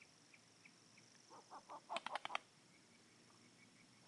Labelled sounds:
Short-eared Owl (Asio flammeus)
- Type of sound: call
- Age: adult
- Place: Lawki Swamp, Biebrzanski NP, Gmina Trzcianne (near Stójka), moniecki, podlaskie, Poland
- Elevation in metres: 100
- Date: 2020-06-21 23:10
- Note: automatic recorder SM4, swamp, 1 sit, 1 fly